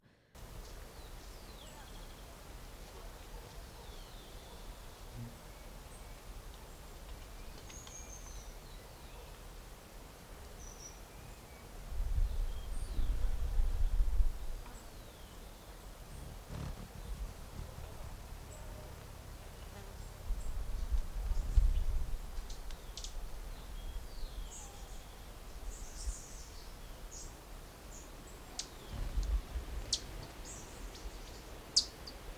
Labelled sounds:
Sparkling Violetear (Colibri coruscans)
- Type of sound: call, song
- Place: Cundinamarca, Subachoque, Finca El Cerro, Colombia
- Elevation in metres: 2900
- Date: 2000-01-14 13:00